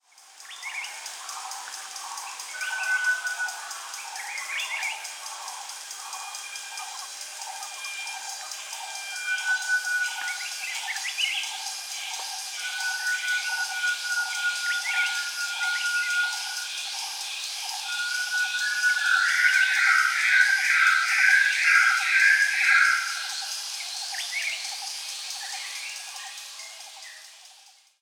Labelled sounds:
Green-legged Partridge (Tropicoperdix chloropus)
- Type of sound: subsong
- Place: Tambon Hin Tung, Amphoe Mueang Nakhon Nayok, Chang Wat Nakhon Nayok, Thailand
- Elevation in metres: 750
- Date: 2019-03-21 10:00